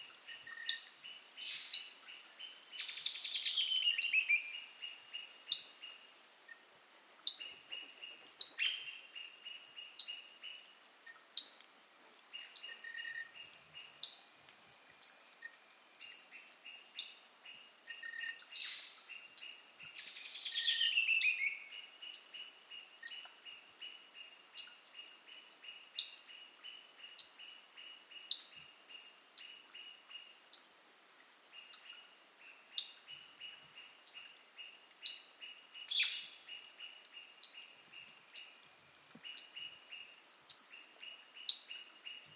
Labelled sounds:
Louisiana Waterthrush (Parkesia motacilla)
- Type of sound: call